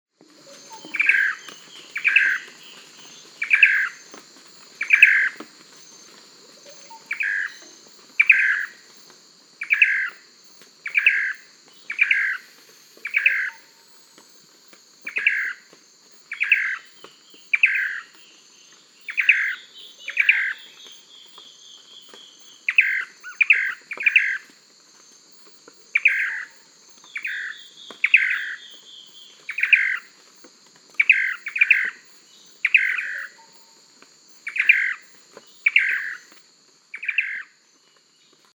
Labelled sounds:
Blue-backed Manakin (Chiroxiphia pareola)
- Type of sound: song
- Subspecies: napensis
- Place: Yasuní Research Station, Parque Nacional Yasuní, Orellana, Ecuador
- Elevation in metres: 280
- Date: 2011-01-07 6:45